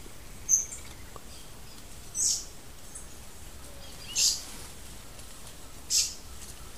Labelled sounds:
Pale-breasted Thrush (Turdus leucomelas)
- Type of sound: call
- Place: Guarani de Goiás, Guarani de Goiás, Goiás, Brazil
- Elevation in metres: 600
- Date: 2024-04-19 7:46